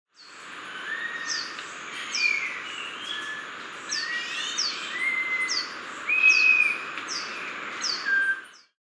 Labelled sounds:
Rufous Mourner (Rhytipterna holerythra)
- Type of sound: song
- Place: Ibe Igar trail, Nusagandi, Panama
- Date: 2015-02-22 7:00